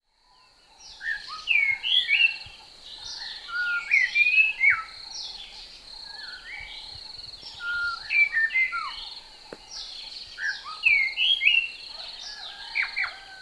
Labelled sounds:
Rufous-tailed Palm Thrush (Cichladusa ruficauda)
- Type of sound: song
- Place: Kunene Region, Namibia
- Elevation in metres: 750
- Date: 2018-11-06 05:00